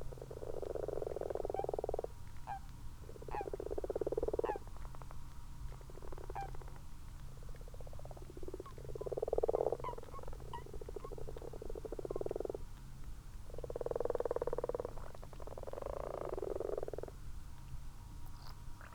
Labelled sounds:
Common Frog (Rana temporaria)
- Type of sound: advertisement call